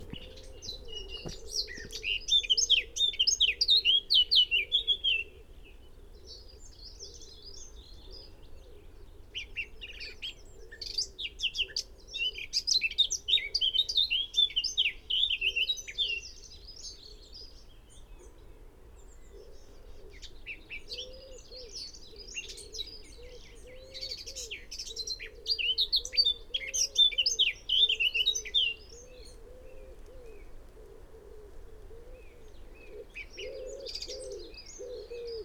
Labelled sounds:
Eurasian Blackcap (Sylvia atricapilla)
- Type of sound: song
- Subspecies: atricapilla
- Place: Ryedale District (near West Lutton), North Yorkshire, England, United Kingdom
- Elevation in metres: 100
- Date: 2022-05-11 06:55